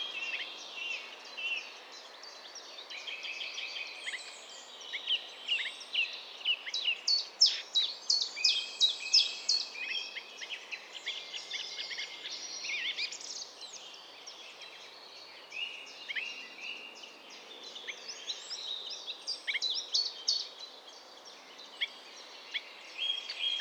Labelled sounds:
Eurasian Blackcap (Sylvia atricapilla)